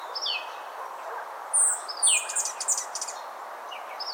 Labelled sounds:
Allen's Hummingbird (Selasphorus sasin)
- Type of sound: alarm call
- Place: Hidden Hills, CA, United States
- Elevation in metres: 280
- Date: 2020-10-17 08:30